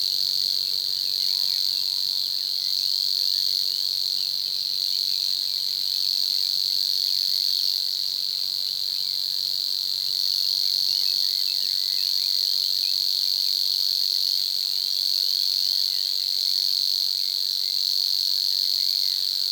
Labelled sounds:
Savi's Warbler (Locustella luscinioides)